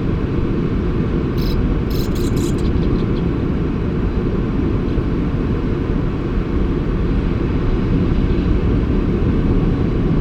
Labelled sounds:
Sand Martin (Riparia riparia)